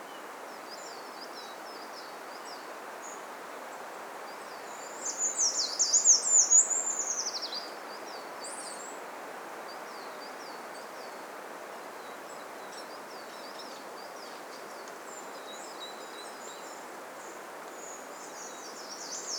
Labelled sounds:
Eurasian Treecreeper (Certhia familiaris)
- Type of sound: song